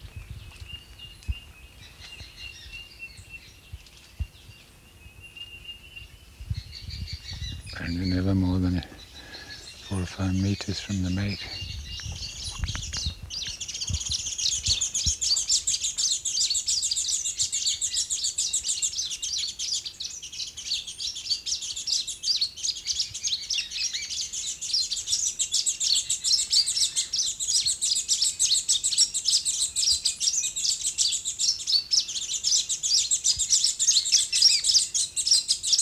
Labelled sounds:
Santa Marta Warbler (Myiothlypis basilica)